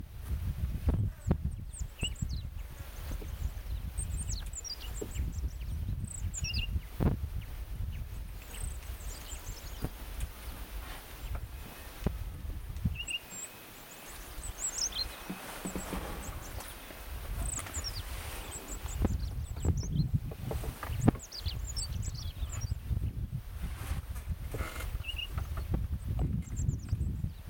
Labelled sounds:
Golden-breasted Starling (Lamprotornis regius)
- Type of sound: call
- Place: Samburu National Reserve, Kenya
- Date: 2023-04-06 14:30